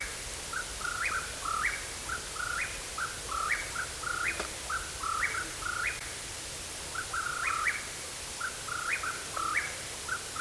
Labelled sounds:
Mexican Whip-poor-will (Antrostomus arizonae)
- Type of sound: song
- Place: Milpa Alta (near Ciudad de México), Ciudad de México, Mexico
- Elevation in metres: 2800
- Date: 2022-01-16 09:00